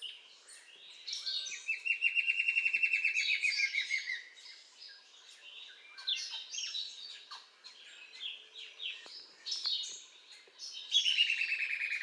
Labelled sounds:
Ivory-billed Woodcreeper (Xiphorhynchus flavigaster)
- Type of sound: song